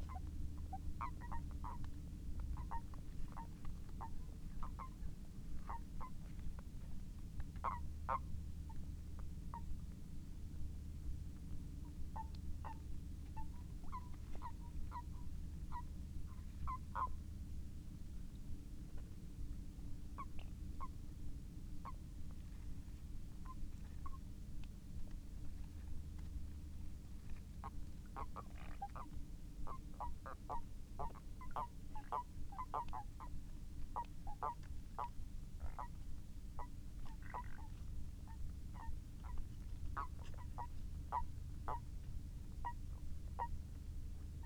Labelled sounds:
Common Toad (Bufo bufo)
- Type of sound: advertisement call